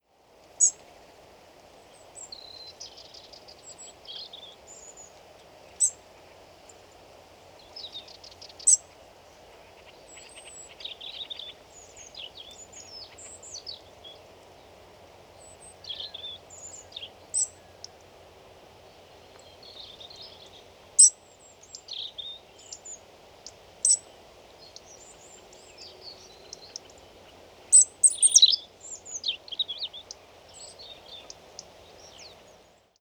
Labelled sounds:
European Robin (Erithacus rubecula)
- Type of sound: call
- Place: Göksu deltası, Turkey
- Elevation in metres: 0
- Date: 2020-12-21 05:55